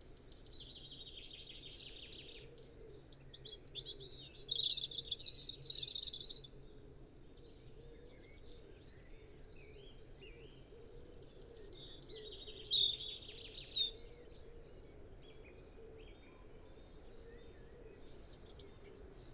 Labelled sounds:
European Robin (Erithacus rubecula)
- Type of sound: song